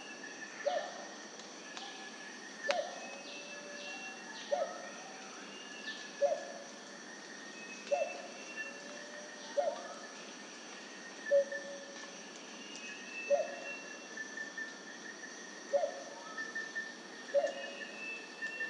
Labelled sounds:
Yellow-billed Barbet (Trachyphonus purpuratus)
- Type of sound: song